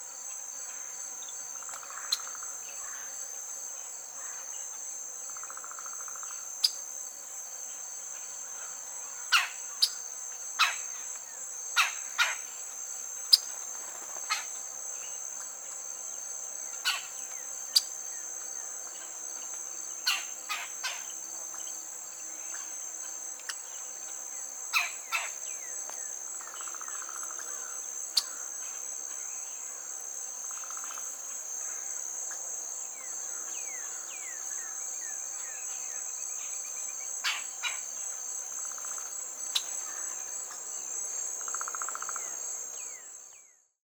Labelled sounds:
Brown-headed Cowbird (Molothrus ater)